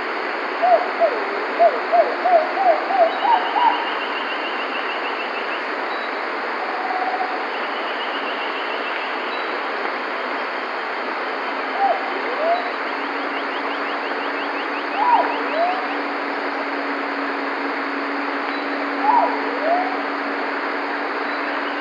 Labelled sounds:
Hose's Broadbill (Calyptomena hosii)
- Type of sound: song
- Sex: male
- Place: Bakalalan-Bario Rd, Sarawak, Malaysia
- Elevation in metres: 1150
- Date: 2014-04-15 09:44
- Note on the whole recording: In dense primary montane forest on a steep slope. Interestingly, a Green Broadbill was heard within 50m of this location. Same male as XC175279